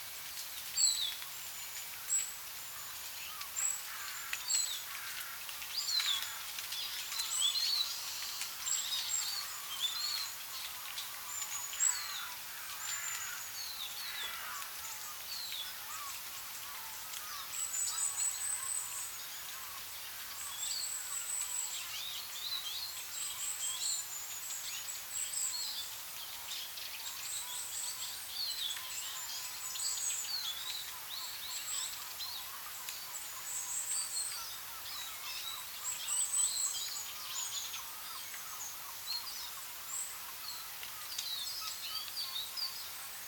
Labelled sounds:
Eurasian Siskin (Spinus spinus)
- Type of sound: call
- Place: Zagreb, City of Zagreb, Croatia
- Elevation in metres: 110
- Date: 2022-10-30 11:15